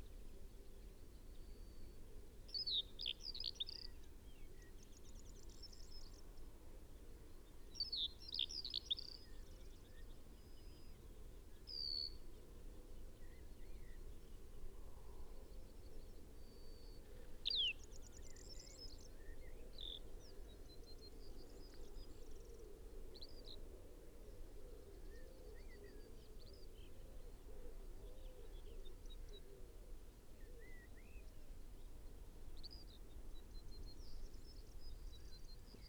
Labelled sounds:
Eurasian Skylark (Alauda arvensis)